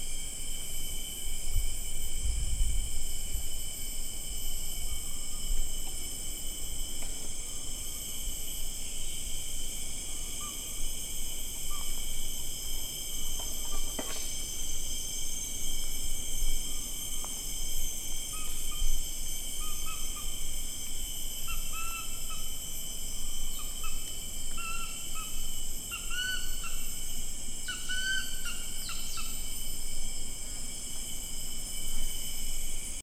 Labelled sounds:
Changeable Hawk-Eagle (Nisaetus cirrhatus)
- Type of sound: call